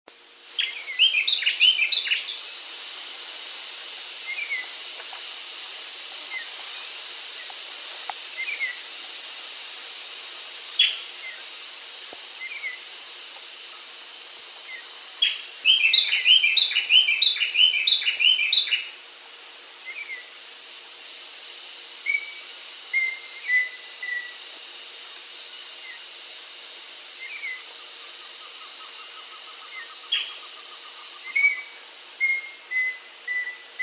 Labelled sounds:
Riverside Wren (Cantorchilus semibadius)
- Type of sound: song
- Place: Wilson Garden Research Station, Puntarenas Prov., Costa Rica
- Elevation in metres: 1150
- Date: 2001-03-25 9:30
- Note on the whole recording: Response to playback, two song types. Perched about 5-7m up in dense midstory with bamboo around Eciton army ant swarm